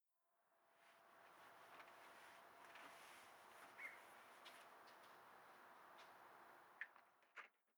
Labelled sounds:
Little Bittern (Ixobrychus minutus)
- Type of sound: nocturnal flight call
- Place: Poznań, Poznań, wielkopolskie, Poland
- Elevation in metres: 90
- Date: 2019-09-02 22:27
- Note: High Pass Filter (12dB/1000Hz) + Noise Reduction (15dB)